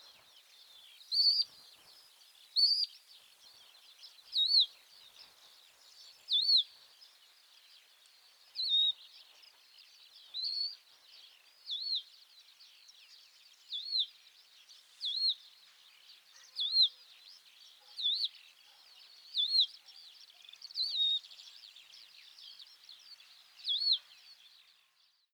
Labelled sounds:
Crested Lark (Galerida cristata)